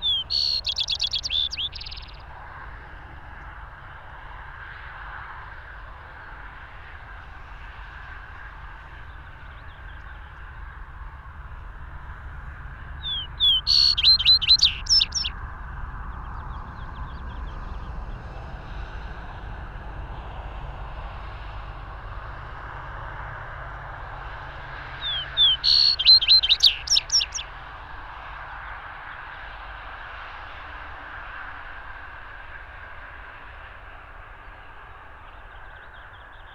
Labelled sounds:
Vesper Sparrow (Pooecetes gramineus)